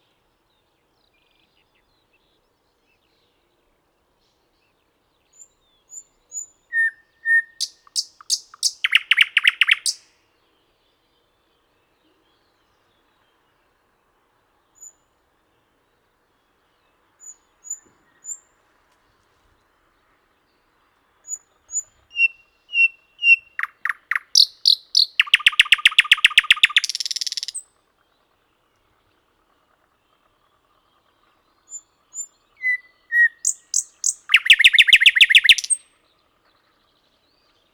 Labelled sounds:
Thrush Nightingale (Luscinia luscinia)
- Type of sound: song